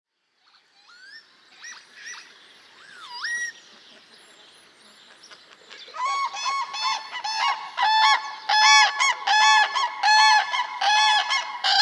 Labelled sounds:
Common Crane (Grus grus)
- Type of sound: call
- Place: Hornborgasjön, Västra Götaland, Sweden
- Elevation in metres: 120
- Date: 2013-05-18 04:29